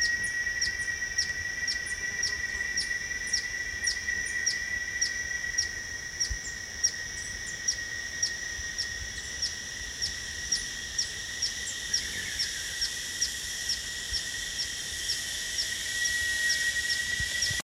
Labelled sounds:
Black-throated Mango (Anthracothorax nigricollis)
- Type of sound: song